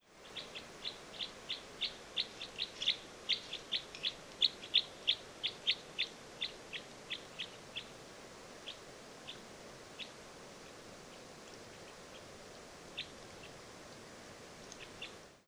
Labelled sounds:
Red Crossbill (Loxia curvirostra)
- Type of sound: flight call, wing flutter
- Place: Överrödå, Umeå, Västerbottens län, Sweden
- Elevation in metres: 280
- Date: 2022-01-21 11:00